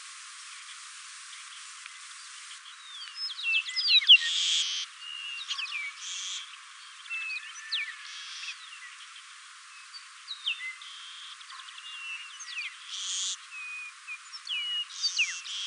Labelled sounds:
Peruvian Meadowlark (Leistes bellicosus)
- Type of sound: song